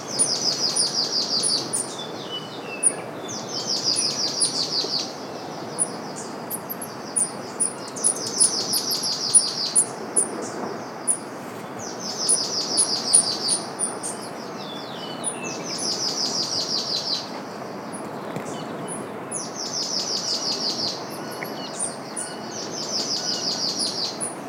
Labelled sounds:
Rifleman (Acanthisitta chloris)